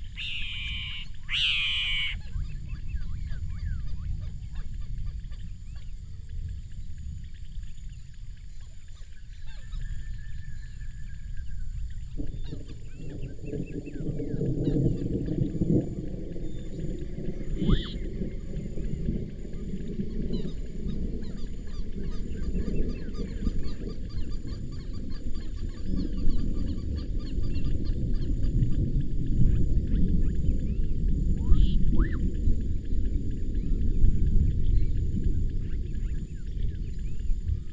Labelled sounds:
Black-capped Donacobius (Donacobius atricapilla)